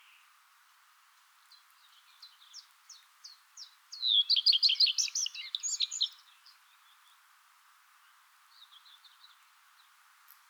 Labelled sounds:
Common Redstart (Phoenicurus phoenicurus)
- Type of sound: song